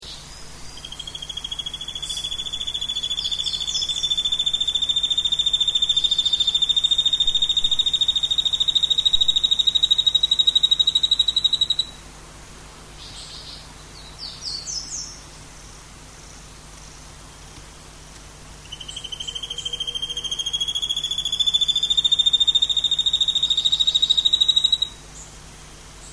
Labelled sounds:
Black-cheeked Gnateater (Conopophaga melanops)
- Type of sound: song
- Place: Parque do Zizo, Sao Paulo State, Brazil
- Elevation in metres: 630
- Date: 2005-11-27 8:10
- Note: a very active male, calling and singing, flicking its wings, raising crest